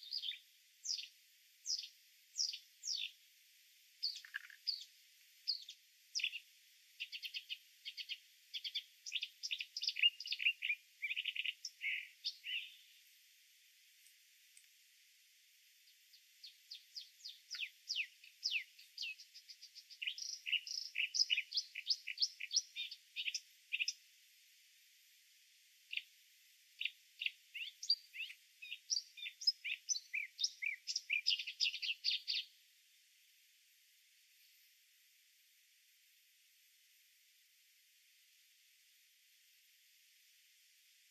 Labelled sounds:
Marsh Warbler (Acrocephalus palustris)
- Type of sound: song